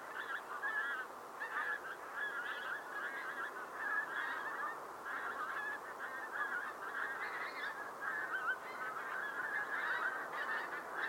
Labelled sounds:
Pink-footed Goose (Anser brachyrhynchus)
- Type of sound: nocturnal flight call